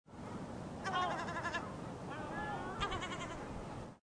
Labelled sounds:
Yellow-legged Gull (Larus michahellis)
- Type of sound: song
- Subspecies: atlantis
- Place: Montaña Clara, Lanzarote, Las Palmas, Canary Islands, Spain
- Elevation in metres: 200
- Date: 2020-02-14 05:00